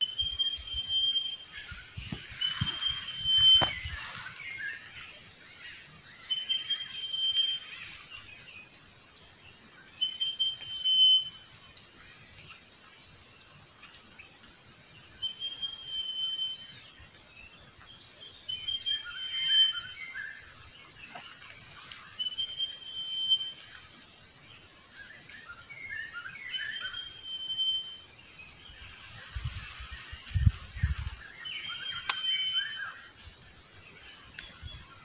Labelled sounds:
Orange-breasted Bushshrike (Chlorophoneus sulfureopectus)
- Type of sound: song
- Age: adult
- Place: Loitokitok forest near the outward bound school, Kenya
- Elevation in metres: 1800
- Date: 2021-10-04 10:29
- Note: on forest edges